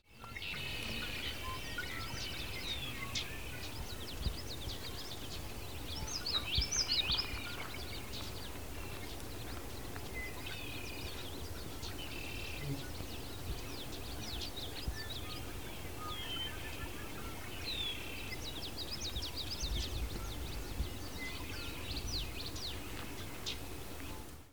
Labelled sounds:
Common Yellowthroat (Geothlypis trichas)
- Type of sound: call, song
- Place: JJ & CR16, Bent County, Colorado, United States
- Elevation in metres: 1200
- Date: 2016-05-08 20:21
- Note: Large cattail marsh with many birds